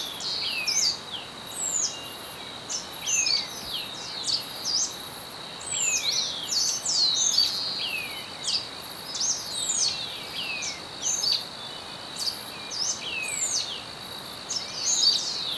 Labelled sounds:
White-naped Brushfinch (Atlapetes albinucha)
- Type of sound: dawn song